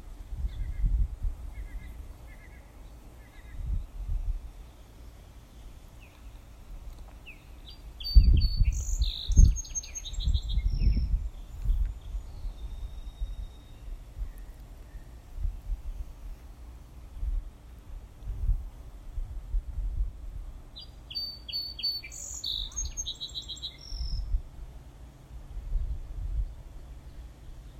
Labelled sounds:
Song Sparrow (Melospiza melodia)
- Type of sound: song